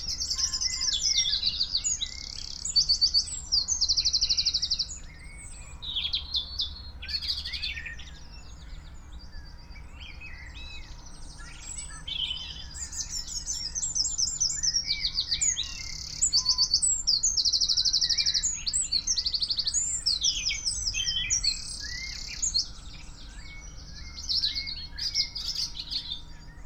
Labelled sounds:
Eurasian Wren (Troglodytes troglodytes)
- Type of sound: song